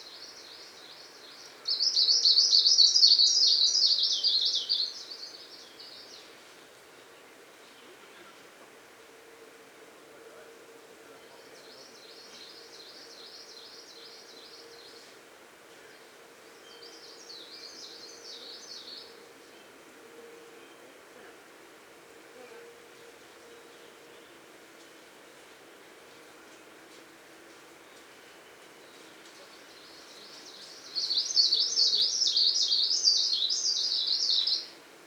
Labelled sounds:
Two-barred Warbler (Phylloscopus plumbeitarsus)
- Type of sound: song
- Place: Road to Teplie Ozera, Irkutsk Oblast, Russian Federation
- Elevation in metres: 480
- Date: 2019-06-20 05:00